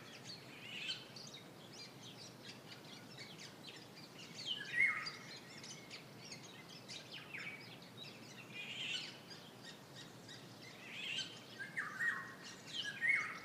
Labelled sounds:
Eurasian Golden Oriole (Oriolus oriolus)